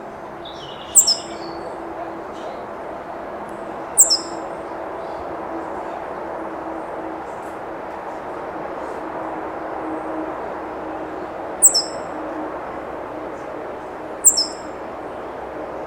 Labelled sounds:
Bicolored Conebill (Conirostrum bicolor)
- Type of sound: song
- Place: Isla Salamanca NNP, Sitionuevo, Magdalena, Colombia
- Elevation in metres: 0
- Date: 2016-04-02 08:00